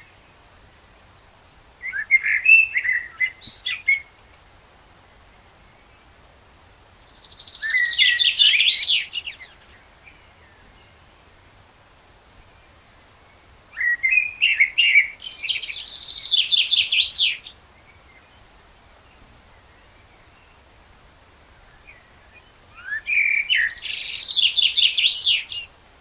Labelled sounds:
Common Blackbird (Turdus merula)
- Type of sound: song